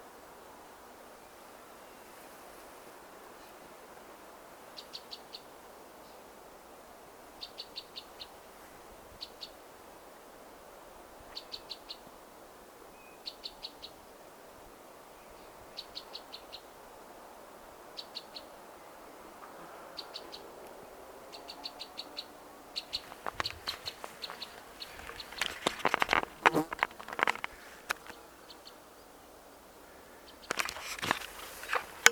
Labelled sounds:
Two-barred Crossbill (Loxia leucoptera)